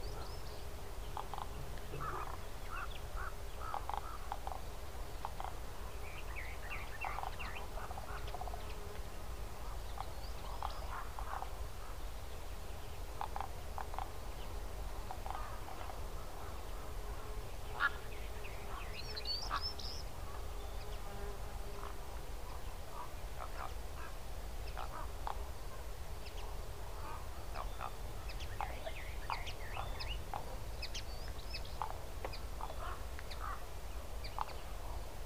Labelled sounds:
Northern Raven (Corvus corax)
- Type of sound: song